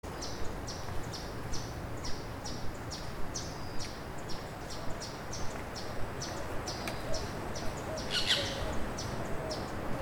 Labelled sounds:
Mangrove Warbler (Setophaga petechia)
- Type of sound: alarm call
- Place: Sámara, Provincia de Guanacaste, Costa Rica
- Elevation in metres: 10
- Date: 2017-01-19 07:00